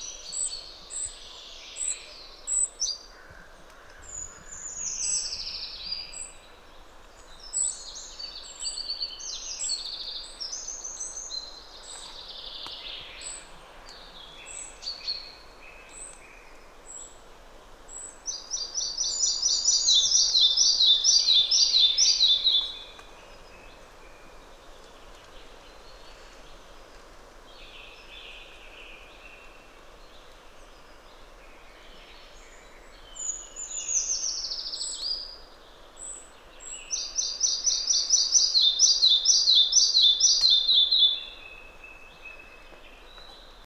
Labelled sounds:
Red-breasted Flycatcher (Ficedula parva)
- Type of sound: song